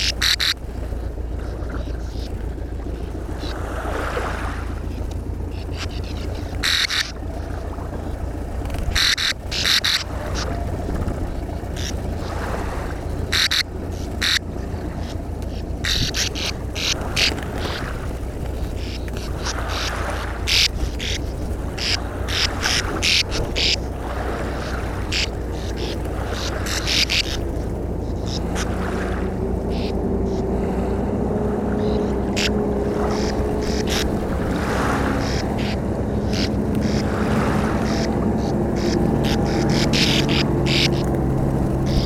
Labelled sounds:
Sand Martin (Riparia riparia)